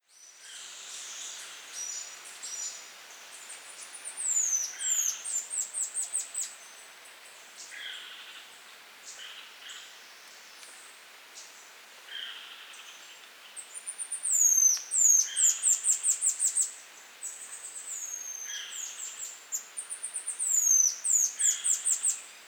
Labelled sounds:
Montane Woodcreeper (Lepidocolaptes lacrymiger)
- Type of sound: song
- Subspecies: aequatorialis
- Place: Cabañas San Isidro, Cosanga, Napo, Ecuador
- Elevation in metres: 2100
- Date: 2015-02-26 15:00